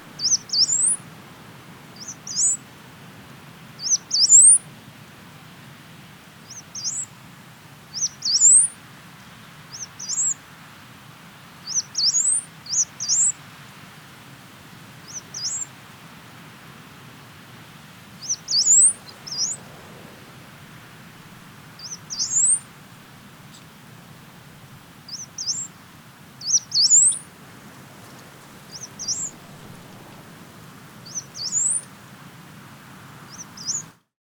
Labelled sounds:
Rufous-backed Inca Finch (Incaspiza personata)
- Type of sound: song